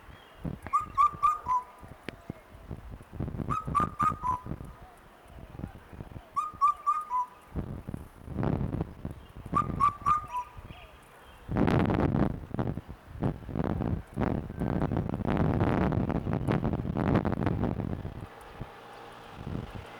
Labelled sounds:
Indian Cuckoo (Cuculus micropterus)
- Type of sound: song
- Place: 金門縣雙瓊路, Taiwan
- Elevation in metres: 30
- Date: 2018-04-27 17:13